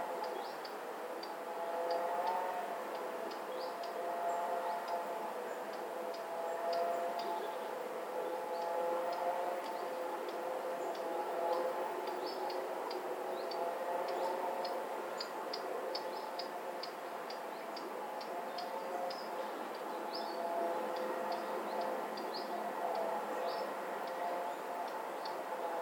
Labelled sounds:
Eurasian Blackcap (Sylvia atricapilla)